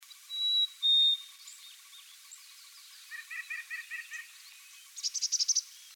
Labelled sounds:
Mountain Chickadee (Poecile gambeli)
- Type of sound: call, song
- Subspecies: inyoensis
- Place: Clark Mountain, San Bernardino, California, United States
- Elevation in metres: 2100
- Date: 1995-05-27
- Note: excerpted from nuthatch recording